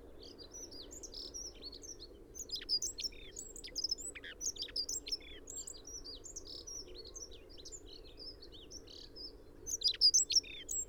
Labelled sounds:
Dunnock (Prunella modularis)
- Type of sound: song